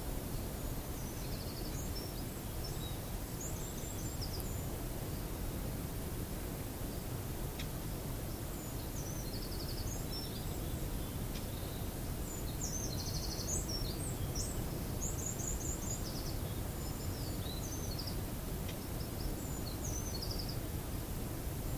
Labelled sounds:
Eurasian Reed Warbler (Acrocephalus scirpaceus)
- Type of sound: call